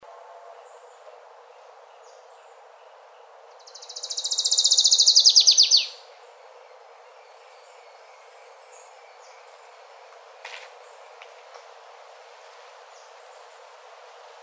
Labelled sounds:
Adelaide's Warbler (Setophaga adelaidae)
- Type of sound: song
- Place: Laguna Tortuguero, Puerto Rico
- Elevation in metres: 20
- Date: 2010-04-04 12:55
- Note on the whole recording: Song in response to playback. In semi-deciduous woodland